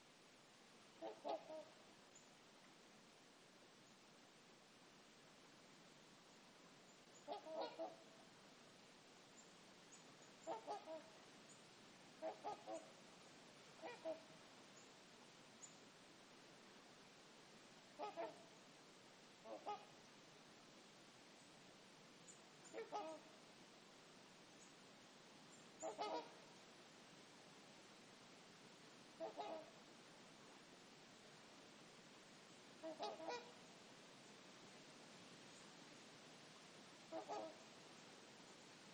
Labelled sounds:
Trumpeter Swan (Cygnus buccinator)
- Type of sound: call